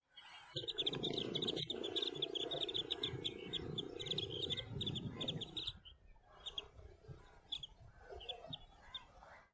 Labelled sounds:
Lesser Sand Plover (Charadrius mongolus)
- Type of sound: flight call
- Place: Ernakulam, Ernakulam, Kerala, India
- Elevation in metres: 0
- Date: 2015-08-30 08:30
- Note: flying away in flock of 50+ birds at 25 ft above